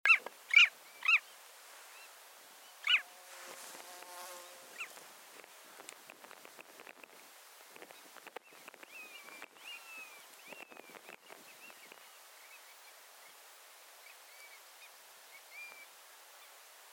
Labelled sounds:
Long-tailed Jaeger (Stercorarius longicaudus)
- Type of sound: alarm call, call
- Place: Sorsele, Västerbottens län, Sweden
- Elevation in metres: 850
- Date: 2015-07-10 12:30